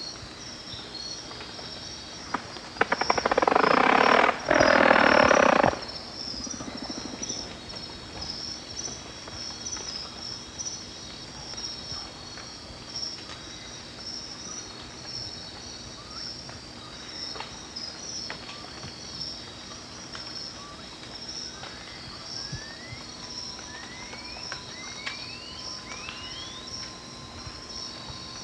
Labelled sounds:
Red-throated Piping Guan (Pipile cujubi)